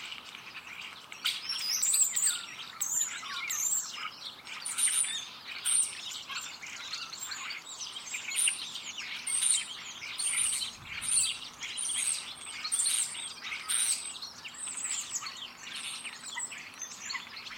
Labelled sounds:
Common Starling (Sturnus vulgaris)